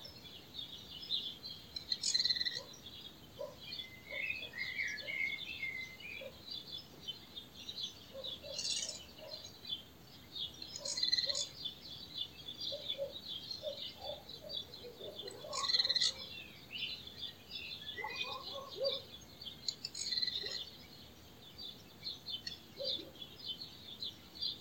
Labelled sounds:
Black Redstart (Phoenicurus ochruros)
- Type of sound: alarm call
- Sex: male
- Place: Cuenca Alta del Manzanares (near Soto del Real), Madrid, Comunidad de Madrid, Spain
- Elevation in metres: 950
- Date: 2020-03-19 16:13